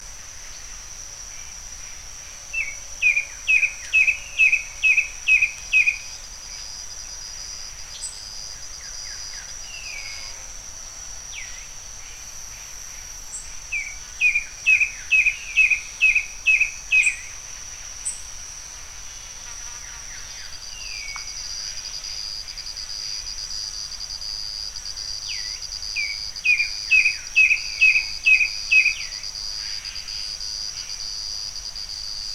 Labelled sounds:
Stripe-chested Antwren (Myrmotherula longicauda)
- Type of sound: song
- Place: Archidona area, Napo, Ecuador
- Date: 2006-02-19 14:00
- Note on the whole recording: ID certainty 100%. (Archiv. tape 193 side B track 17 seq. B)